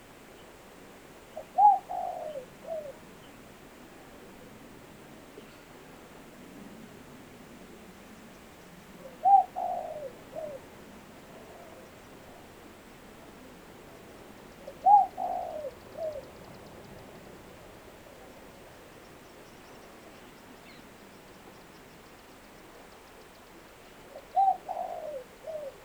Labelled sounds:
Spotted Dove (Spilopelia chinensis)
- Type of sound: song